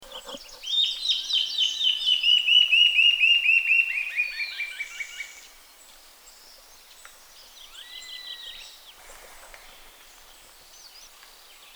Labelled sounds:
Strong-billed Woodcreeper (Xiphocolaptes promeropirhynchus)
- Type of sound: call, song
- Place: Cerro San Felipe, Oaxaca, Mexico
- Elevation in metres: 2900
- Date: 2015-03-31 06:25
- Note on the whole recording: In pine forest